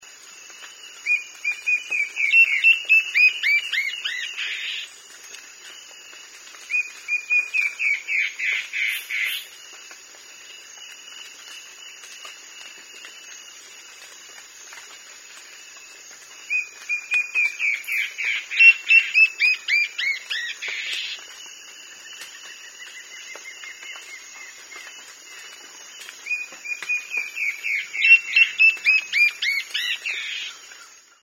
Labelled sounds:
Imeri Warbling Antbird (Hypocnemis flavescens)
- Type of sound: duet, song
- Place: São Gabriel da Cachoeira, Amazonas, Brazil
- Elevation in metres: 70
- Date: 2004-08-07 7:16
- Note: Right bank of rio Negro. Terra firme forest. A different pair from the one in XC89508